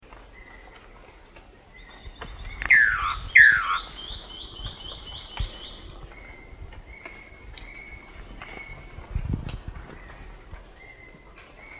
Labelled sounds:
Coraya Wren (Pheugopedius coraya)
- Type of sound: sub-song and call notes
- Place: Fazenda Fartura, Municipio de Santana do Araguaia, Pará, Brazil
- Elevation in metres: 210
- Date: 2008-05-11 08:43